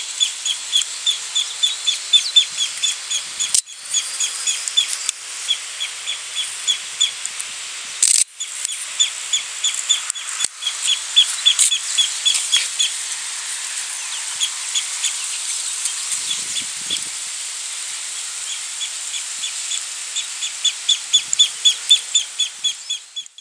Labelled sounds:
Pearl Kite (Gampsonyx swainsonii)
- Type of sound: song